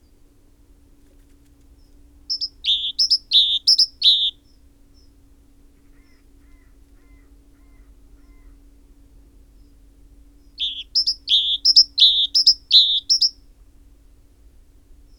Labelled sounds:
Great Tit (Parus major)
- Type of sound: song